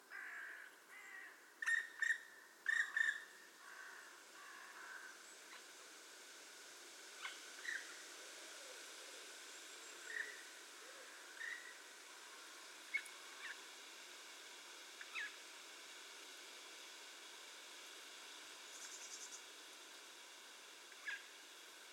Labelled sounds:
Black Woodpecker (Dryocopus martius)
- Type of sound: call, flight call
- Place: Cours Vertes (near Raizeux), Yvelines, Île-de-France, France
- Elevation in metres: 130
- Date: 2022-07-07 18:00